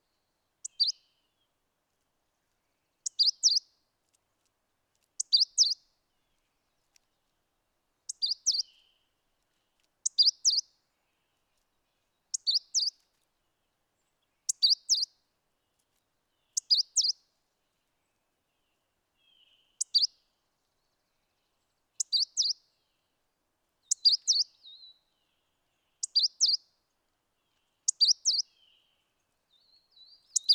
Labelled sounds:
Blyth's Leaf Warbler (Phylloscopus reguloides)